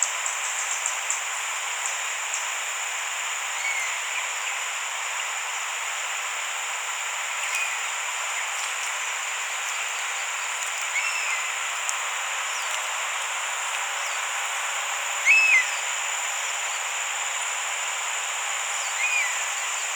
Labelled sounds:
Crested Honey Buzzard (Pernis ptilorhynchus)
- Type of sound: flight call